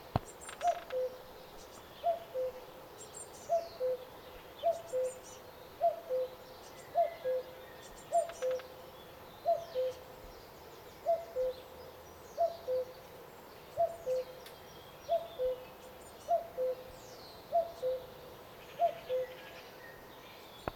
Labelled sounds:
Common Cuckoo (Cuculus canorus)
- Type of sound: song
- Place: Coulaines, Sarthe, Pays de la Loire, France
- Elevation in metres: 50
- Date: 2020-05-07 09:00